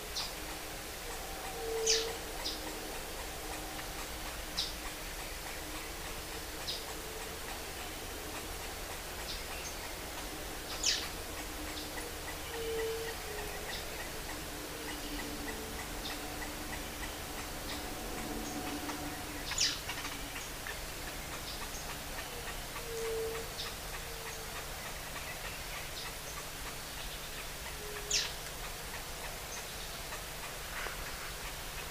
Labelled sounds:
White-bearded Manakin (Manacus manacus)
- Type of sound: call
- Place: Doutor Pedrinho, Santa Catarina, Brazil
- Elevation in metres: 500
- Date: 2021-05-18 09:00